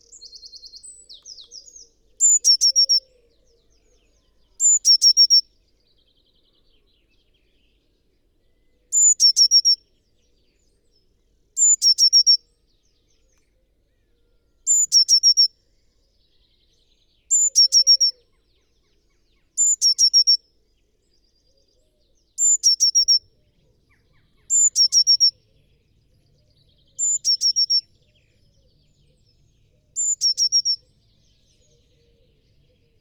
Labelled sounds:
Eurasian Blue Tit (Cyanistes caeruleus)
- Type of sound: call